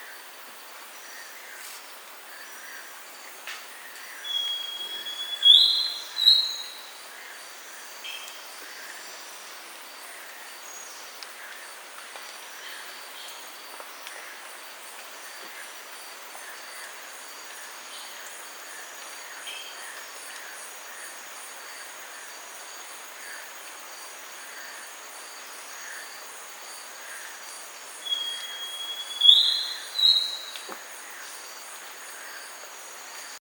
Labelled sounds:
Northern Schiffornis (Schiffornis veraepacis)
- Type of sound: song